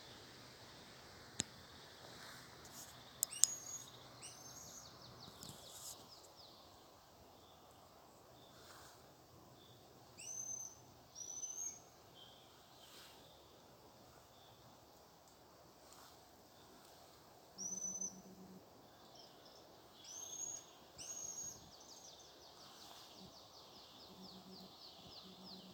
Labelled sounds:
Eurasian Pygmy Owl (Glaucidium passerinum)